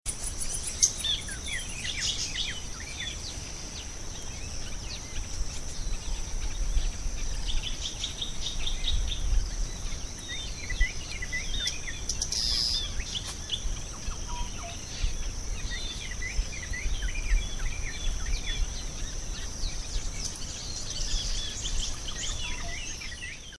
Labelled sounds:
Chirping Cisticola (Cisticola pipiens)
- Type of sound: call, song
- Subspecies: congo
- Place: Réserve de la Rusizi, Burundi
- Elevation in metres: 770
- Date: 2011-02-05 08:30
- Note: Originally identified as Winding Cisticola, which is also present here